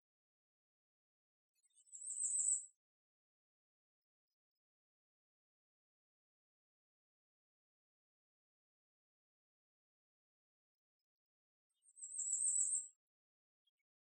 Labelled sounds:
Bay-breasted Warbler (Setophaga castanea)
- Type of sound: song
- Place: Cold Lake, Alberta, Canada
- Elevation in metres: 550
- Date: 2013-06-04 10:41